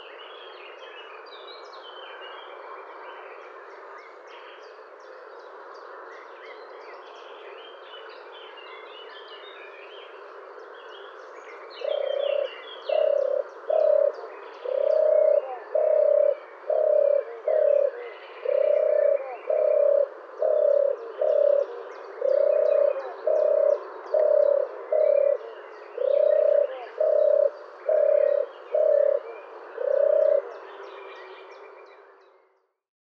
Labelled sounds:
European Turtle Dove (Streptopelia turtur)
- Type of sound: song